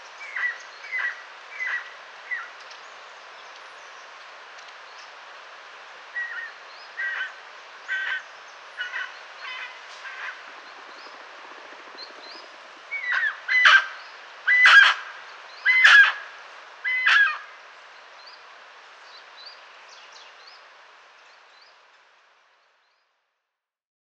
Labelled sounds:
Red-faced Guan (Penelope dabbenei)
- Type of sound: call